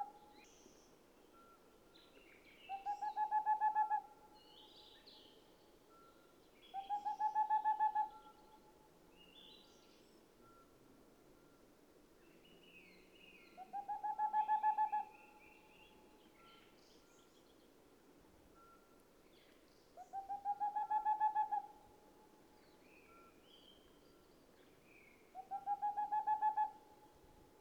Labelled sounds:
Boreal Owl (Aegolius funereus)
- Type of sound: song